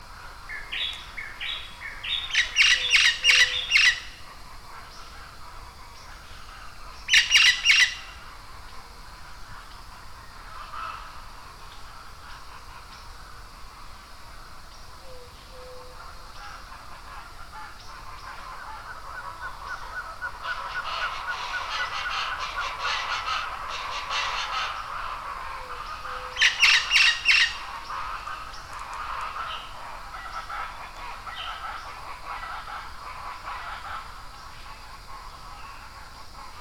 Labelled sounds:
Scaly-headed Parrot (Pionus maximiliani)
- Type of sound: call
- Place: Pantanal, Pixaim area, Mato Grosso, Brazil
- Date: 2005-08-01 07:45
- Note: ID certainty 100%. (Archiv. tape 379 side A track 28 seq. B)